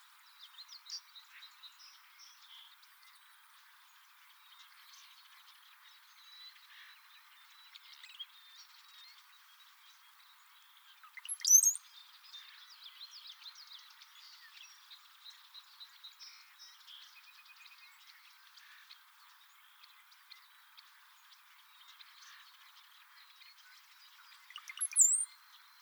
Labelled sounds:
Brown-headed Cowbird (Molothrus ater)
- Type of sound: call